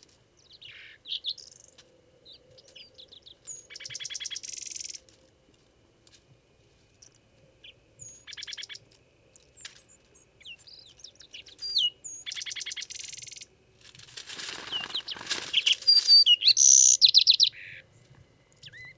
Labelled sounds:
Green-tailed Towhee (Pipilo chlorurus)
- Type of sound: song